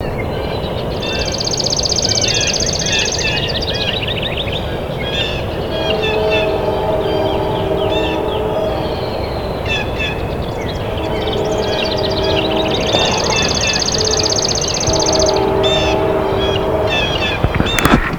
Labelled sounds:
Chipping Sparrow (Spizella passerina)
- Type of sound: song
- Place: Michigan, Monroe County, United States
- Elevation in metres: 185
- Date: 2007-05-07
- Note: Traffic in background